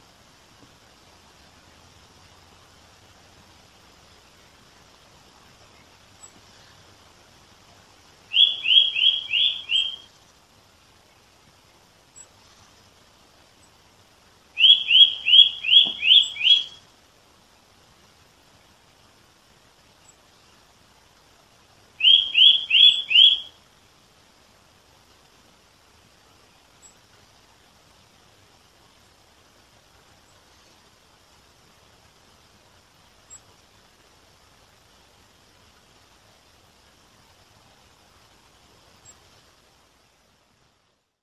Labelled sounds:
Eurasian Nuthatch (Sitta europaea)